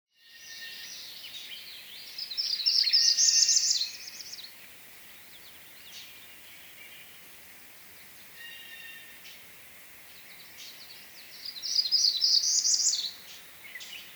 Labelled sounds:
Northern Parula (Setophaga americana)
- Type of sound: song
- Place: Laudholm Farms, Wells, Maine, United States
- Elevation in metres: 10
- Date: 2012-05-18 08:45